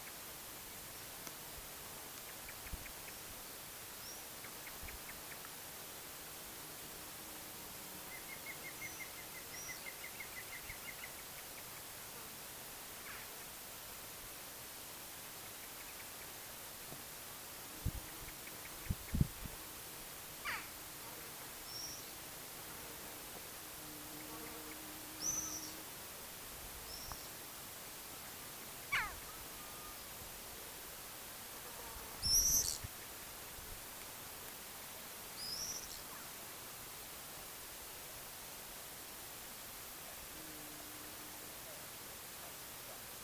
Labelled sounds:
Common Swift (Apus apus)
- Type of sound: flight call
- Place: Isle of Wight (near Wroxall), Isle of Wight, England, United Kingdom
- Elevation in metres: 220
- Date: 2020-05-16 11:00
- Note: 00:32. Day-mig